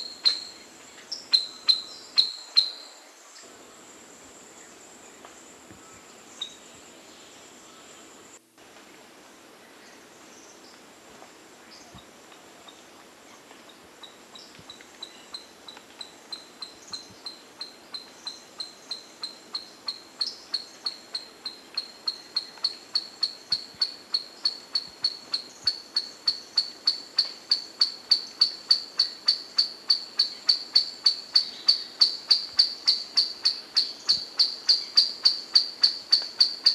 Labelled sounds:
Plain-winged Woodcreeper (Dendrocincla turdina)
- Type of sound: song